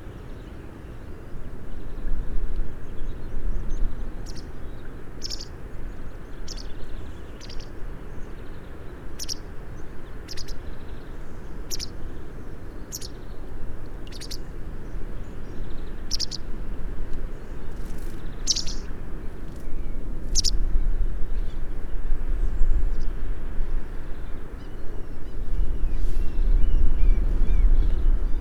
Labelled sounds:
White Wagtail (Motacilla alba)
- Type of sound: flight call